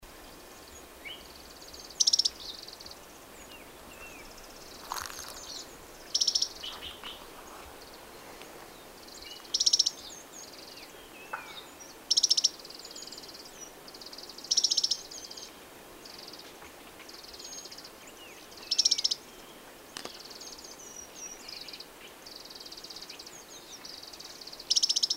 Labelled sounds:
Rufous-breasted Accentor (Prunella strophiata)
- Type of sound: call
- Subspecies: strophiata
- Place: Yongkola, Bhutan
- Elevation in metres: 1600
- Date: 2012-11-17 10:00